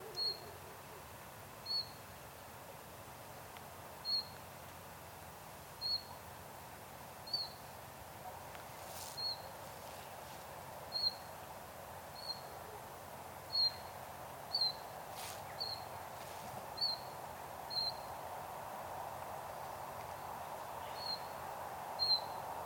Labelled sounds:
Common Chiffchaff (Phylloscopus collybita)
- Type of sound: call
- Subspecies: tristis
- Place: Arrondissement Antwerpen (near Kalmthout), Antwerp, Flanders, Belgium
- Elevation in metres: 20
- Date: 2022-01-01 10:00